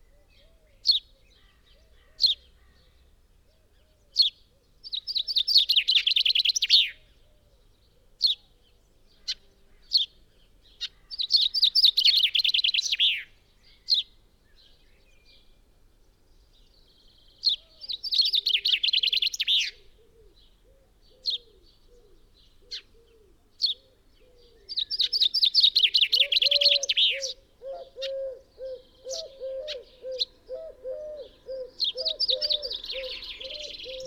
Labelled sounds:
Common Chaffinch (Fringilla coelebs)
- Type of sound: song